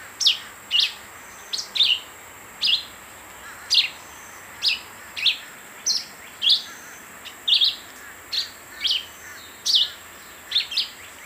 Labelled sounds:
Yellow-green Vireo (Vireo flavoviridis)
- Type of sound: song